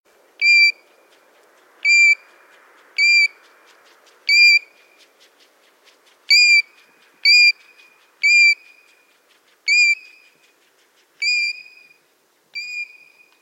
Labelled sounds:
European Golden Plover (Pluvialis apricaria)
- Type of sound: alarm call, call, flight call, wingbeats
- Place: Lierne, Trøndelag, Norway
- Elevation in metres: 650
- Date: 2020-06-09 13:40